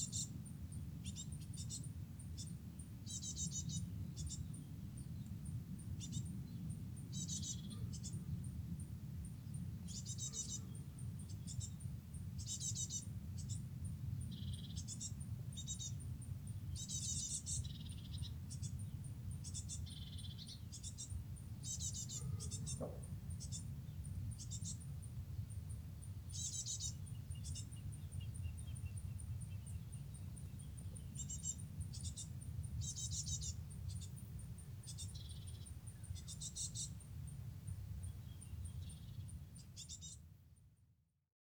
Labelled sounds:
Great Tit (Parus major)